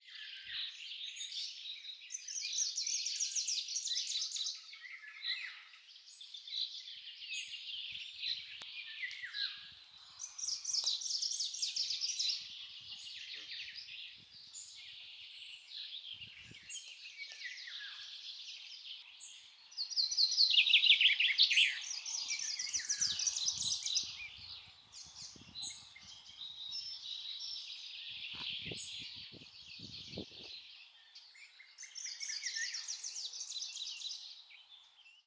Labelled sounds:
Greenish Warbler (Phylloscopus trochiloides)
- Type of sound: song
- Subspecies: viridanus
- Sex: male
- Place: Ottenby, Öland, Sweden
- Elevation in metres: 10
- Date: 2022-05-31 08:30